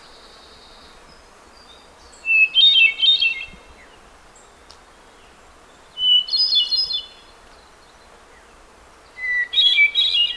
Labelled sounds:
Hermit Thrush (Catharus guttatus)
- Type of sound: song